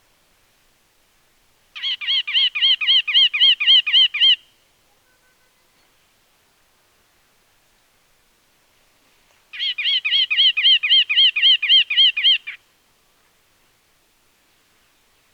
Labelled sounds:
Algerian Nuthatch (Sitta ledanti)
- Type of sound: song